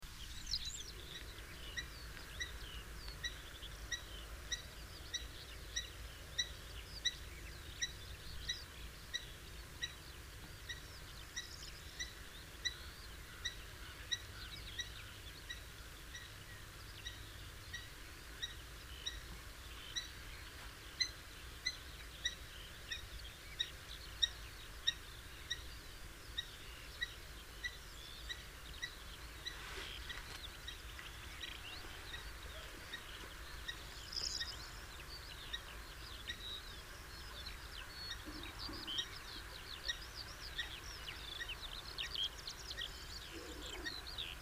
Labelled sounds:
Eurasian Hobby (Falco subbuteo)
- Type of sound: call
- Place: Sielce, Poland
- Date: 2012-05-12 06:58